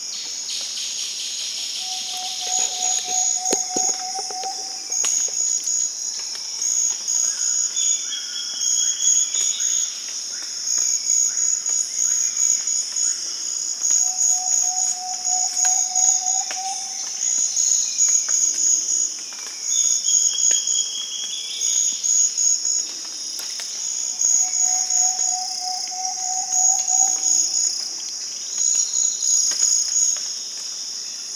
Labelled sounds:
Thrush-like Antpitta (Myrmothera campanisona)
- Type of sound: song
- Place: Cabo Frio, Amazonas, Brazil
- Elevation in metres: 140
- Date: 2018-06-28 06:49
- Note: Xiphorhynchus pardalotus (Call), Lipaugus vociferans (Call), Hypocnemis cantator (Song) in background